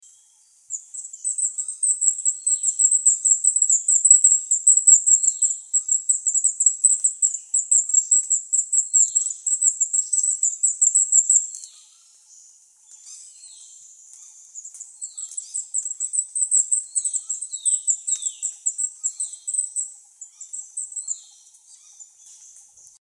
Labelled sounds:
Asian Stubtail (Urosphena squameiceps)
- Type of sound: song
- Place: Cuc Phuong National Park, Vietnam
- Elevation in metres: 500
- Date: 2010-03-18